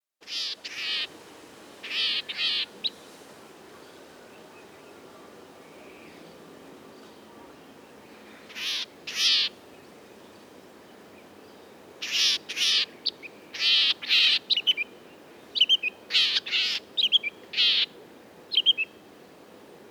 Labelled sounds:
Southern Fiscal (Lanius collaris)
- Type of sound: call, song
- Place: Chisipite, Harare, Zimbabwe
- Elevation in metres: 1500
- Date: 1995-04-02 08:30